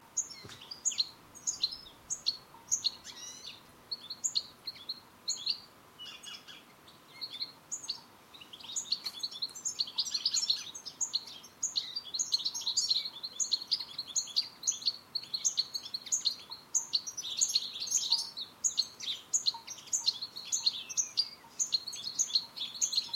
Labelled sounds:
European Goldfinch (Carduelis carduelis)
- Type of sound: call, song
- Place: Arbus, Pyrénées-Atlantiques, Nouvelle-Aquitaine, France
- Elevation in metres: 220
- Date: 2020-08-02 14:30